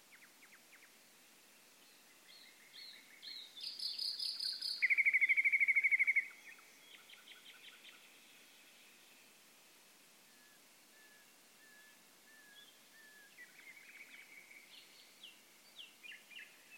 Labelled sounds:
Common Nightingale (Luscinia megarhynchos)
- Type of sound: song